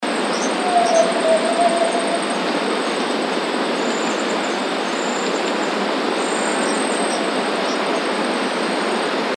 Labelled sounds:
Yellow-legged Tinamou (Crypturellus noctivagus)
- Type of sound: song
- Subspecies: zabele
- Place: Lençois, BA, Brazil
- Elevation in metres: 490
- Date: 2007-09-19 16:44